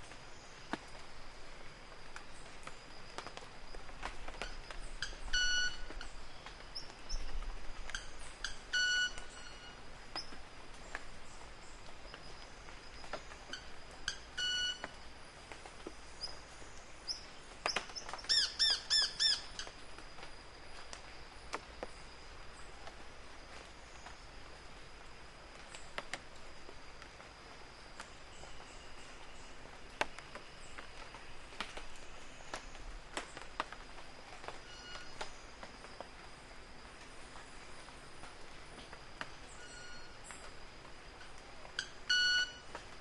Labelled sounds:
Club-winged Manakin (Machaeropterus deliciosus)
- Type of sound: song